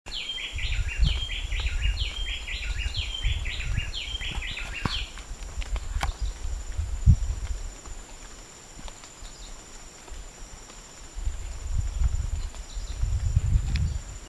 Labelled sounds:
Buff-breasted Wren (Cantorchilus leucotis)
- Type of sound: song
- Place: San Carlos Guaroa, Meta, Colombia
- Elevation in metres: 220
- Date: 2013-10-02 07:30